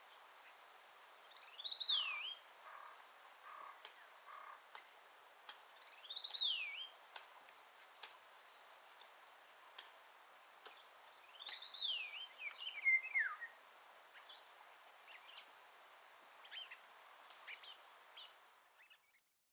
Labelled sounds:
Streaked Laughingthrush (Trochalopteron lineatum)
- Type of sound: subsong